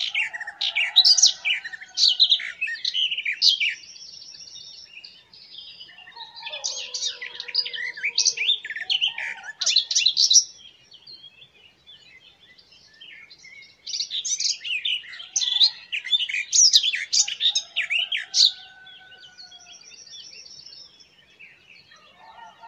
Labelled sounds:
Garden Warbler (Sylvia borin)
- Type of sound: song